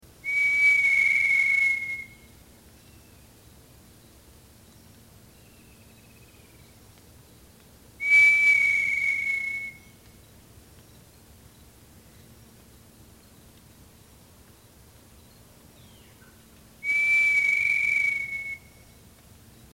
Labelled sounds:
Little Tinamou (Crypturellus soui)
- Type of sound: song
- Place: N of Esplanada, Bahia, Brazil
- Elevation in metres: 150
- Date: 2005-10-11 6:15